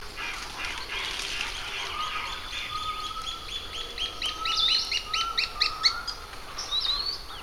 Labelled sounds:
Olivaceous Woodcreeper (Sittasomus griseicapillus)
- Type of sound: song
- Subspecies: griseicapillus
- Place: Pantanal, Porto Jofre area, Mato Grosso, Brazil
- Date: 2005-07-29 07:30
- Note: ID certainty 90%. (Archiv. tape 377 side A track 25 seq. A)